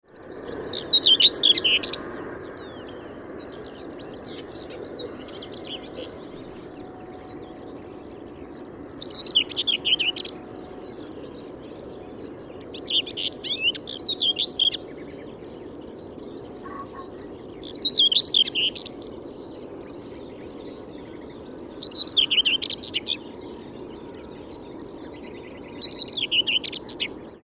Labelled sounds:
Common Whitethroat (Sylvia communis)
- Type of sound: song
- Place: Kirschgartshausen, Mannheim, Germany
- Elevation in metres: 97
- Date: 2011-04-17 6:50
- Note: same individual as XC76098